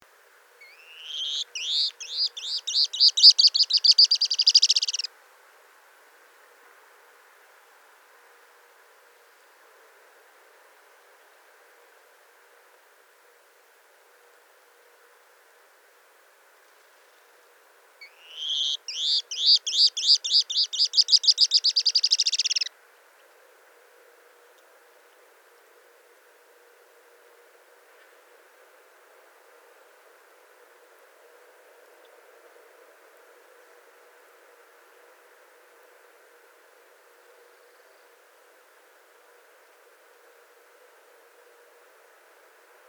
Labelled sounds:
Junin Canastero (Asthenes virgata)
- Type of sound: song
- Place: 4km west of the Central Highway on the Marcapomacocha Road, Junin, Peru
- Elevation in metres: 4570
- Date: 2009-11-28 13:00